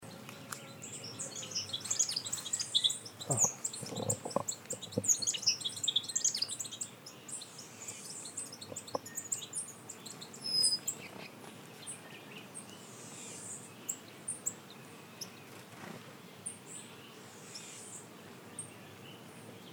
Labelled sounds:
Antillean Euphonia (Chlorophonia musica)
- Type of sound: call
- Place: Maricao State Forest, Maricao, Puerto Rico
- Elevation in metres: 750
- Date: 2014-03-09 11:39
- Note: Pair of birds discovered (hence my utterance) moving through snag branches overhanging trail. Birds giving chattering contact calls. Signal amplified a few dB. Habitat is humid montane forest